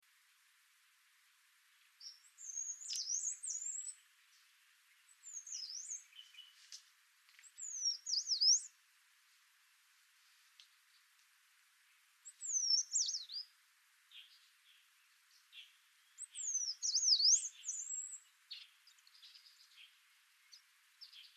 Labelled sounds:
Yellow-browed Warbler (Phylloscopus inornatus)
- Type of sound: call, song
- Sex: male
- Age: adult
- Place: Yexie, Songjiang, Shanghai, China
- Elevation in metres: 0
- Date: 2020-04-12 07:09